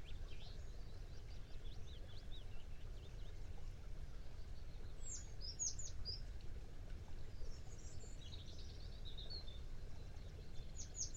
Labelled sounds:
Willow Warbler (Phylloscopus trochilus)
- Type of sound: song